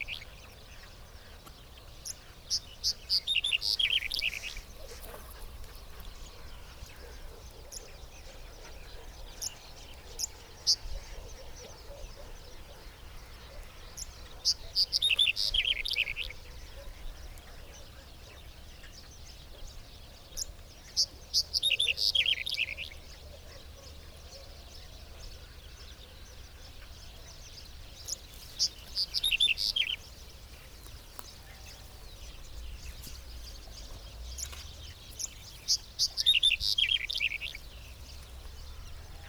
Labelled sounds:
Red-headed Bunting (Emberiza bruniceps)
- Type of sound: song